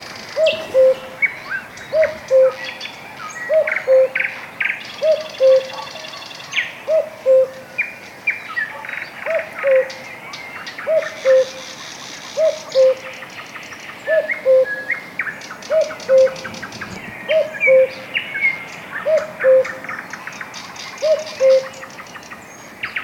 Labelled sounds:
Common Cuckoo (Cuculus canorus)
- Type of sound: song
- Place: Kuressaare, Saaremaa Parish, Saare maakond, Estonia
- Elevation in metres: 0
- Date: 2020-05-23 03:35
- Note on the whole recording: Somewhere in the trees near by the river